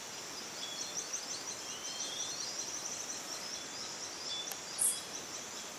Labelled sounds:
Streaked Xenops (Xenops rutilans)
- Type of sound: song
- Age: adult
- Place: Ponte dos incapazes, Porto Velho, Rondônia, Brazil
- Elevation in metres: 90
- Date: 2023-08-05 9:02
- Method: in the hand